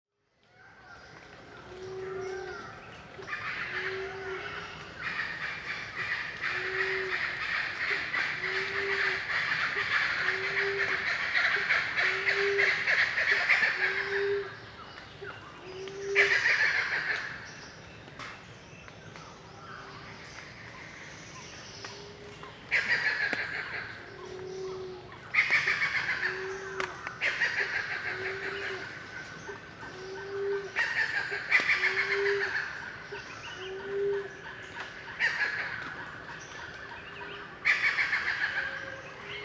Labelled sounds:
Stork-billed Kingfisher (Pelargopsis capensis)
- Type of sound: call
- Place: Bardiya National Park, Bardiya, Lumbini Province, Nepal
- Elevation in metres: 170
- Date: 2023-02-26 08:00